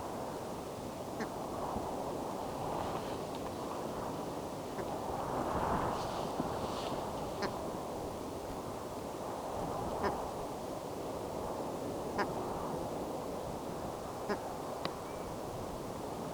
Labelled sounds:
Great Skua (Stercorarius skua)